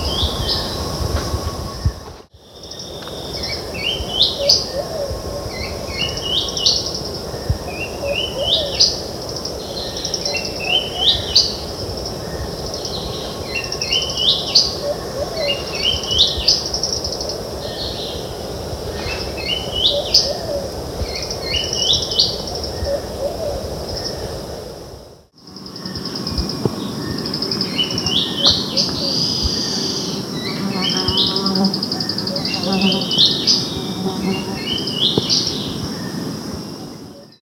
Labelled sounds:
Grey-throated Leaftosser (Sclerurus albigularis)
- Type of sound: song